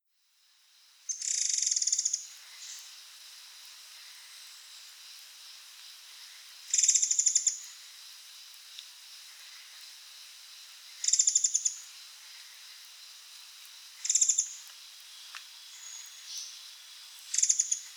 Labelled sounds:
Long-tailed Sibia (Heterophasia picaoides)
- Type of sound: call
- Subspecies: wrayi
- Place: Fraser's Hill, Pahang, Malaysia
- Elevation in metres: 1220
- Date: 1988-02-14 11:30